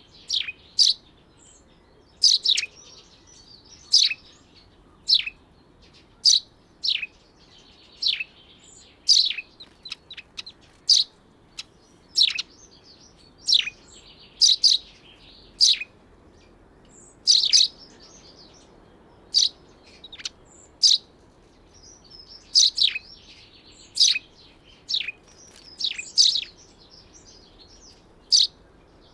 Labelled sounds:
Eurasian Tree Sparrow (Passer montanus)
- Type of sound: call